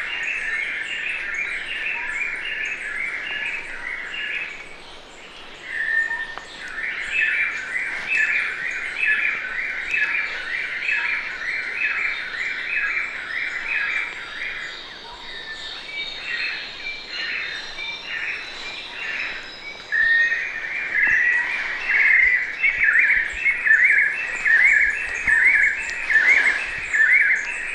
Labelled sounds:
Singing Quail (Dactylortyx thoracicus)
- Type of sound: song